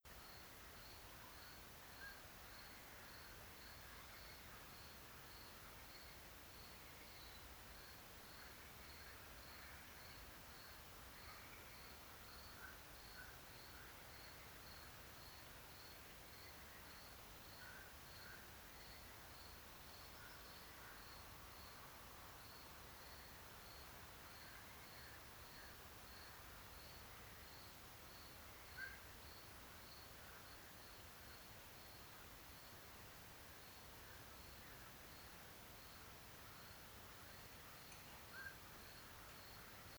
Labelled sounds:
Black-crowned Night Heron (Nycticorax nycticorax)
- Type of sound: nocturnal flight call
- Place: Waltenheim, Haut-Rhin, Grand Est, France
- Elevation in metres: 280
- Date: 2020-05-09 03:03
- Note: 3 calls recorded during NFC session Calls at 00:02 00:28 and 00:38 Recorded with Olympus LS-P4 Filters used : High-pass filter 1000 Hz -12dB